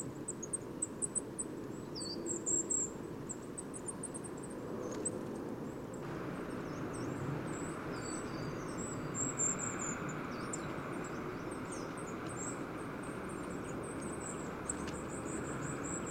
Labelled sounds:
Goldcrest (Regulus regulus)